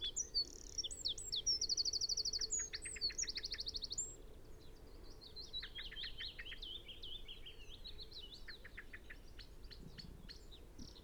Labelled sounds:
Willow Warbler (Phylloscopus trochilus)
- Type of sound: song